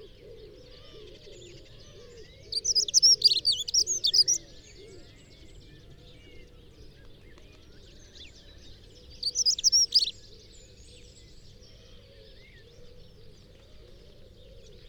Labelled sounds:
Dunnock (Prunella modularis)
- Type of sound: song